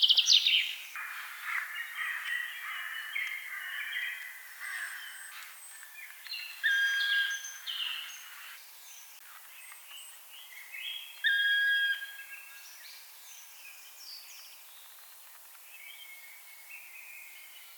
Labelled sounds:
Black Woodpecker (Dryocopus martius)
- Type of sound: call, flight call
- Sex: male
- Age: adult
- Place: HhWald between Hagenheim and Thaining, Landsberg/Lech, Oberbayern, Bayern, Germany
- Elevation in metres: 700
- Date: 2021-03-08 17:30
- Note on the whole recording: long evening recording, intervals not shorted. The Black Woodpecker (same as in XC629596) flies up from a meadow and then sits on a tree trunk at the edge of the forest, calling for a long while. Seems to be excited, in 04:16 and 04:58 a second B.W. answers in the background. In 03:33 and 04:08 (short) flying calls. From 04:17 frequency modulation